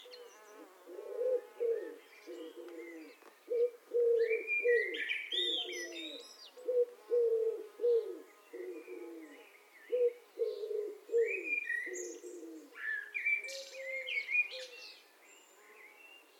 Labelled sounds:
Common Wood Pigeon (Columba palumbus)
- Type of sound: song
- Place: Montardon, Pyrénées-Atlantiques, Aquitaine, France
- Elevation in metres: 200
- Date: 2020-04-19 16:00